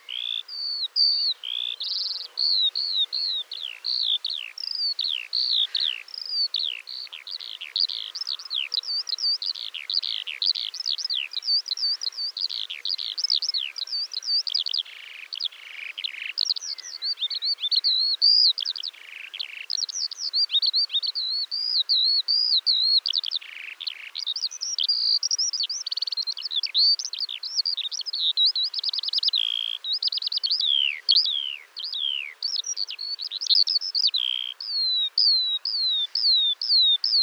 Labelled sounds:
Eurasian Skylark (Alauda arvensis)
- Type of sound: song